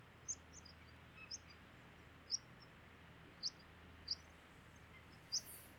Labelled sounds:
Meadow Pipit (Anthus pratensis)
- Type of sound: call, flight call
- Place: Vorpommern-Greifswald (near Peenemünde), Mecklenburg-Vorpommern, Germany
- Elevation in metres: 0
- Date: 2023-09-26 08:51